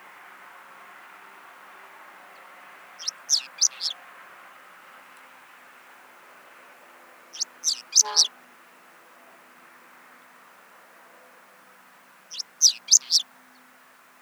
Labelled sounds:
Correndera Pipit (Anthus correndera)
- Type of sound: song